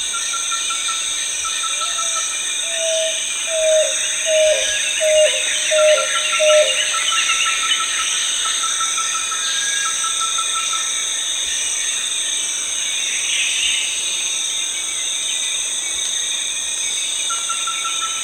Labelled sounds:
Bare-cheeked Trogon (Apaloderma aequatoriale)
- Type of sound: song